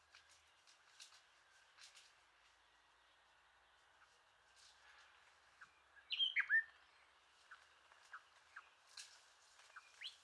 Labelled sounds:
Blue Mockingbird (Melanotis caerulescens)